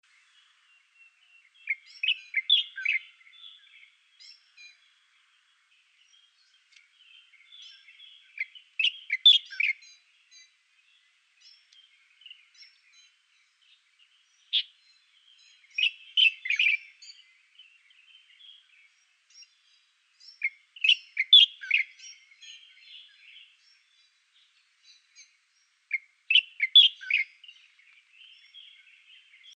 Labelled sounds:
Light-vented Bulbul (Pycnonotus sinensis)
- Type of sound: song
- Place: Yingzhou Park (North Gate) (near Shanghai), Shang Hai Shi, China
- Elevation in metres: 0
- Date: 2018-04-03 07:00